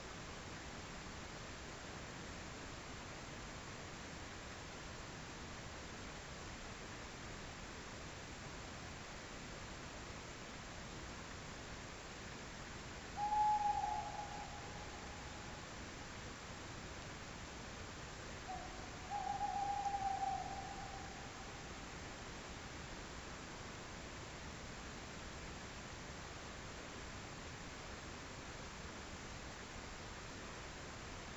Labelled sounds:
Tawny Owl (Strix aluco)
- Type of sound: song